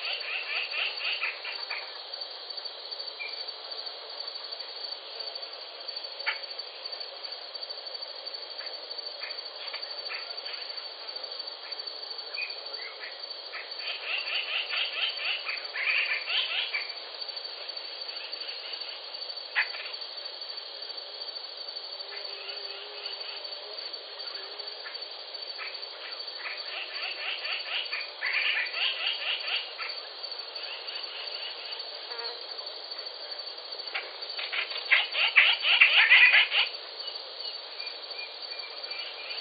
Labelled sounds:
Grey-olive Greenbul (Phyllastrephus cerviniventris)
- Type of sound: song